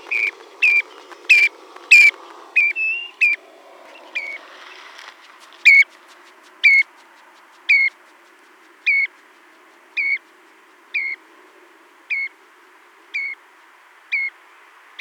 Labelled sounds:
Eurasian Dotterel (Charadrius morinellus)